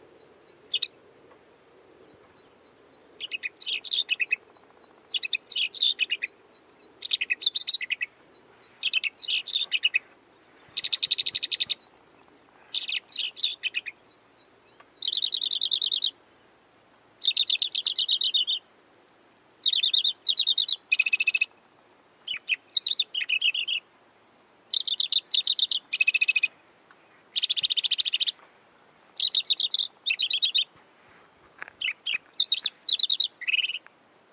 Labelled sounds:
Melodious Lark (Mirafra cheniana)
- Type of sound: song